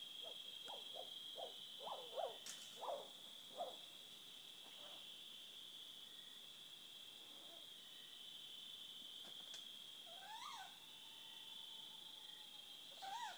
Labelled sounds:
Mottled Owl (Strix virgata)
- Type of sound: call